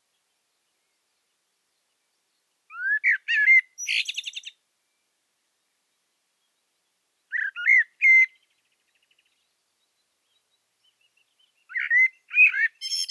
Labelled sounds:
Common Blackbird (Turdus merula)
- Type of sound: song